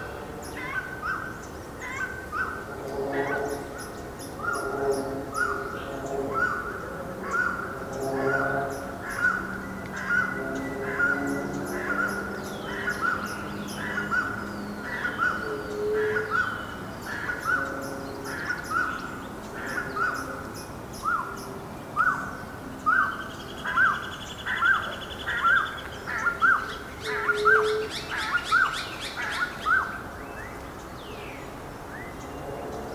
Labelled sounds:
Buffy-crowned Wood Partridge (Dendrortyx leucophrys)
- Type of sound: song